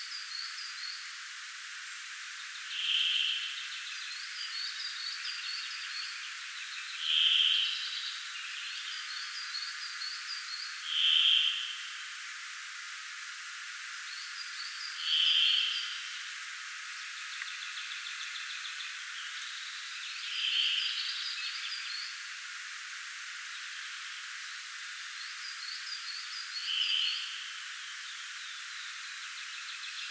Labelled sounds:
Brambling (Fringilla montifringilla)
- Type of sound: call